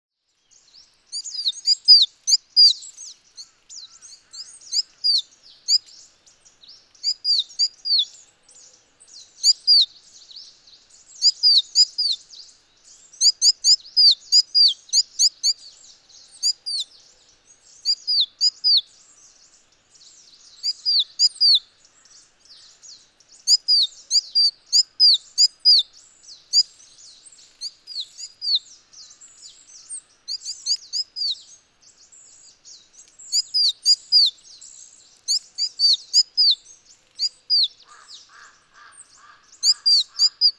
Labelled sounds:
Rufous-naped Tit (Periparus rufonuchalis)
- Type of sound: call
- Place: Yusmarg, Jammu and Kashmir, India
- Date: 2019-06-26 6:05